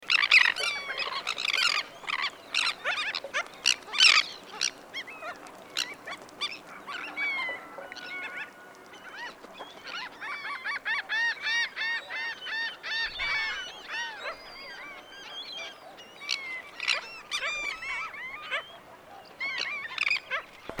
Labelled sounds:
Elegant Tern (Thalasseus elegans)
- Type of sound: flight call
- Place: Bahía la Ventosa, Salina Cruz, Oaxaca, Mexico
- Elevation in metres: 10
- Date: 2015-03-24 17:49